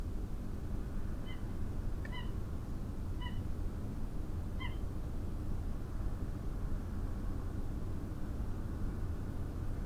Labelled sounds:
Eurasian Coot (Fulica atra)
- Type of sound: flight call, nocturnal flight call
- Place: Kortrijk, West-Vlaanderen, Vlaanderen, Belgium
- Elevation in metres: 20
- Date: 2019-09-16 00:17